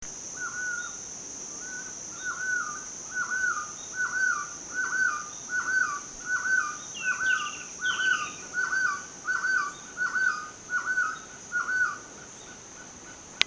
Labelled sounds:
Golden-headed Quetzal (Pharomachrus auriceps)
- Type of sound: song
- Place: Mesenia Santa Ines, Andes Antioquia, Colombia
- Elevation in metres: 2600
- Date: 2014-06-26 17:00